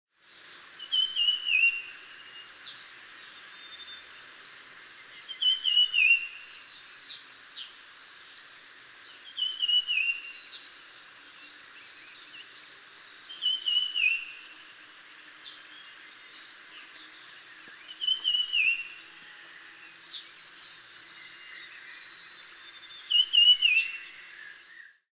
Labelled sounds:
Grey Sibia (Heterophasia gracilis)
- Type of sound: song
- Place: Shilong - Cherrapunjee rd, Meghalaya, India
- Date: 2018-03-28 08:00